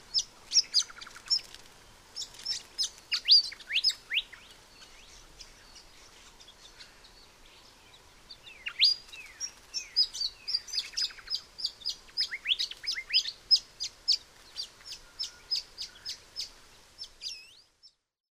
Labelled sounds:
White-plumed Honeyeater (Ptilotula penicillata)
- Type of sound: call